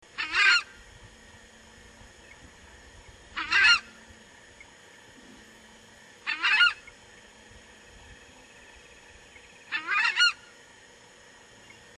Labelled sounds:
Southern Screamer (Chauna torquata)
- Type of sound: call
- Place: Polanco, Lavalleja, Uruguay
- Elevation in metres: 00
- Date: 2002-12-17 16:30